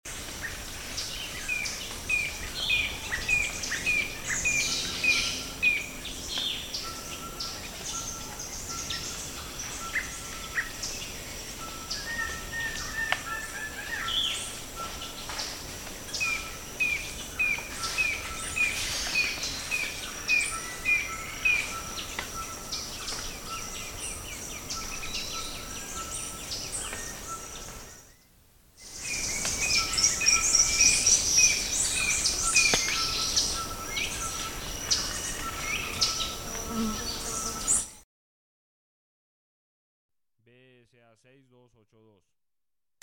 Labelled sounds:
Yellow-throated Antwren (Myrmotherula ambigua)
- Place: PNN Chiribiquete, cunaré- Amú, Colombia
- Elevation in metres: 350
- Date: 2001-01-02